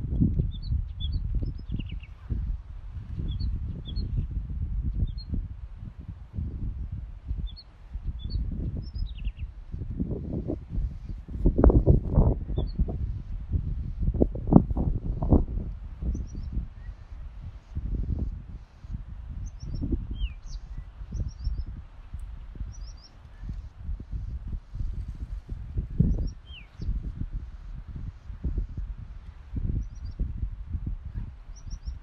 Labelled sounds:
Blyth's Reed Warbler (Acrocephalus dumetorum)
- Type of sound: song